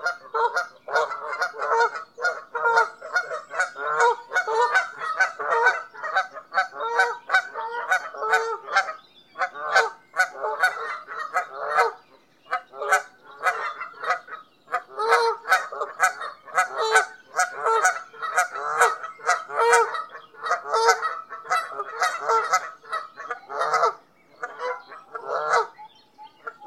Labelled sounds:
Canada Goose (Branta canadensis)
- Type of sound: call